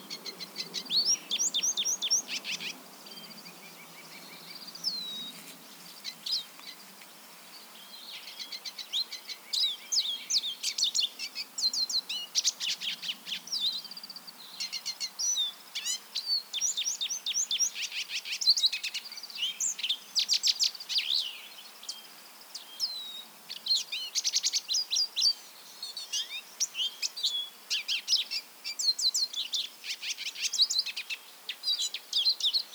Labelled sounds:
Lesser Goldfinch (Spinus psaltria)
- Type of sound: song